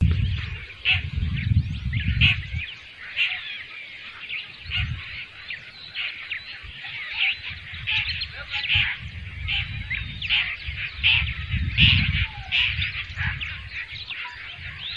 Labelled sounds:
Lilac-breasted Roller (Coracias caudatus)
- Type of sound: call
- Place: Mandegee farm, oloitoktok, Kenya
- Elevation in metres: 1500
- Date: 2020-10-28 08:00